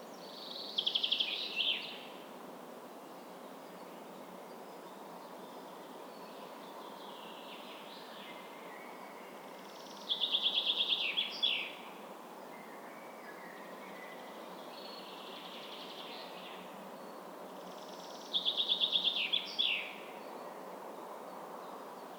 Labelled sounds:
Common Chaffinch (Fringilla coelebs)
- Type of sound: song